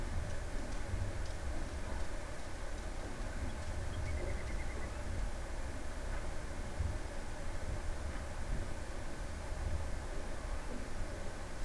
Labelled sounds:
Little Grebe (Tachybaptus ruficollis)
- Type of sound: nocturnal flight call
- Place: Lasseubetat, Pyrénées-Atlantiques, Nouvelle-Aquitaine, France
- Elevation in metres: 300
- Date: 2021-02-24 23:30